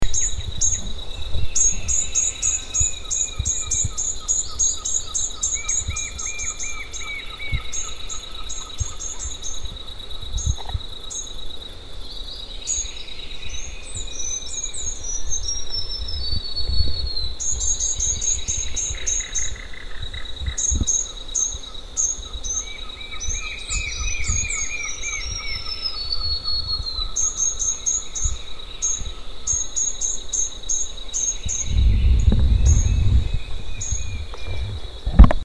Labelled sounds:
White-rimmed Warbler (Myiothlypis leucoblephara)
- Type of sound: song
- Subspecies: leucoblephara
- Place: Forestal Belga (Cruce Caballero), San Pedro, Misiones, Argentina
- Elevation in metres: 420
- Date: 2019-10-11 10:00